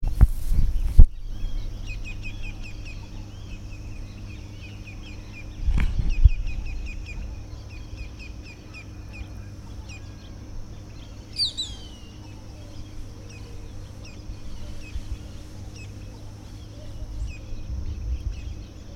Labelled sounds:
Plumbeous Kite (Ictinia plumbea)
- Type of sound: call
- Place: Iporá, State of Goiás, Brazil
- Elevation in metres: 600
- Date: 2014-11-26 07:16
- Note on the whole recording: The specimen was recorded at Nascente Grota Seca Municipal Park